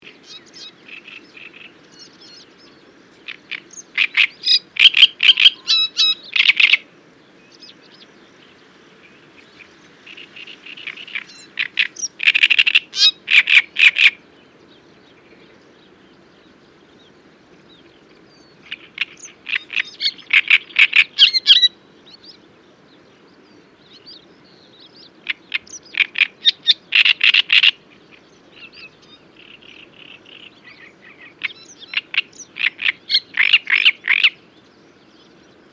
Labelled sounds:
Great Reed Warbler (Acrocephalus arundinaceus)
- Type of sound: song
- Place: Tg. Mures, Transylvania, Romania
- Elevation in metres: 350
- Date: 2009-05-19 12:00
- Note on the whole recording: Bird singing from a small reed area on the bank of reservoir